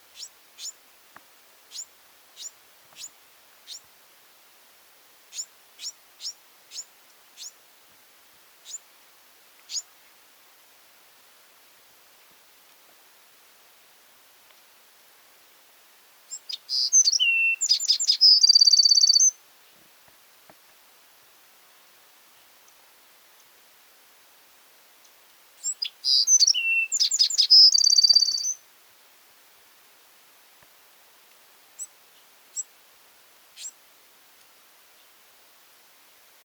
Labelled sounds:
Bewick's Wren (Thryomanes bewickii)